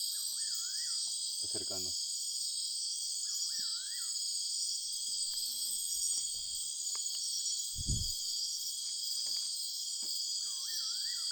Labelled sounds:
Yucatan Nightjar (Antrostomus badius)
- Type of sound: call
- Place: Sendero Xocén-Kanxoc, Yucatán, Mexico
- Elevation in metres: 20
- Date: 2020-09-17 19:30